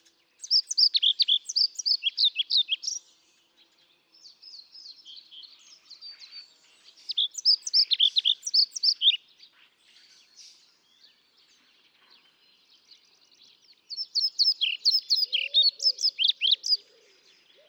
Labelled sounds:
European Pied Flycatcher (Ficedula hypoleuca)
- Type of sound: song